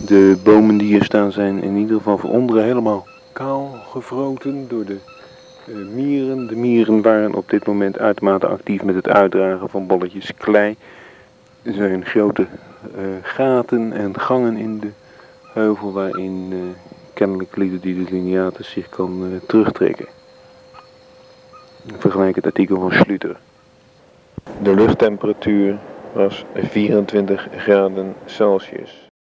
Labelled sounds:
Painted Ant-nest Frog (Lithodytes lineatus)